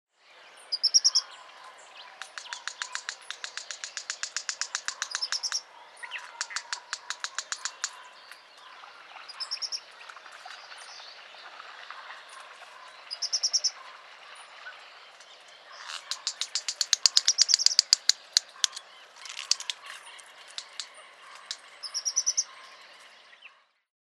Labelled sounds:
Wren-like Rushbird (Phleocryptes melanops)
- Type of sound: call, song
- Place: Laguna de Santa Elena, Quillón, Chile
- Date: 2018-12-06 09:30
- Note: With high-pitched calls